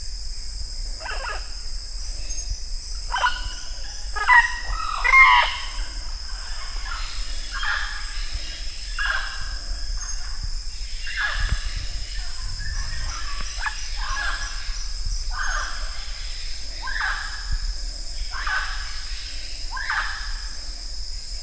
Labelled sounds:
Southern Mealy Amazon (Amazona farinosa)
- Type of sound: call?